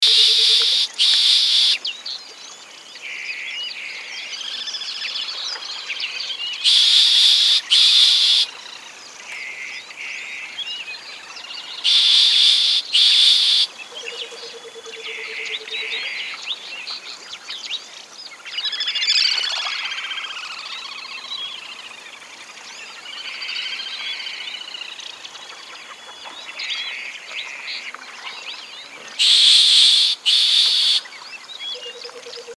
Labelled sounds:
Northern Fiscal (Lanius humeralis)
- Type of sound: call
- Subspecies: humeralis
- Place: Arusha National Park, Small Momela Lake, Arumeru, Arusha Region, Tanzania
- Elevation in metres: 1400
- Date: 2017-11-09 07:28